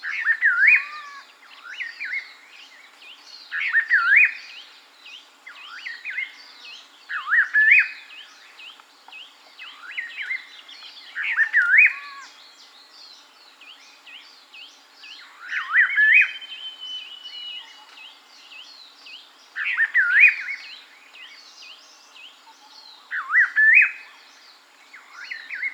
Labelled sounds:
Silver-eared Laughingthrush (Trochalopteron melanostigma)
- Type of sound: song